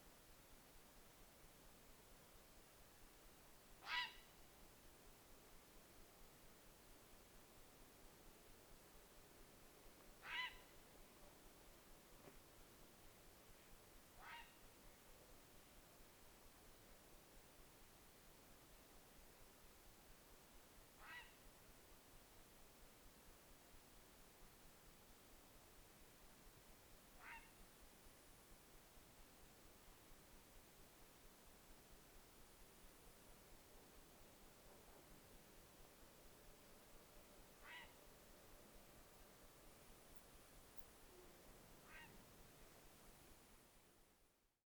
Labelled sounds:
Grey Heron (Ardea cinerea)
- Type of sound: nocturnal flight call